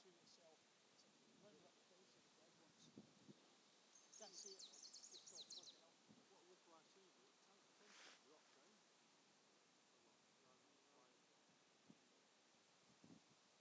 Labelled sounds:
Greenish Warbler (Phylloscopus trochiloides)
- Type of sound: song